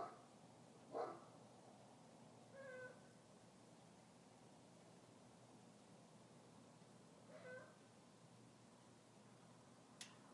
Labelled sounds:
Great Horned Owl (Bubo virginianus)
- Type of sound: call